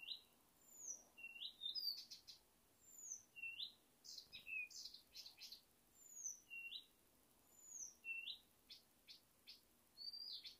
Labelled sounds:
Blyth's Reed Warbler (Acrocephalus dumetorum)
- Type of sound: song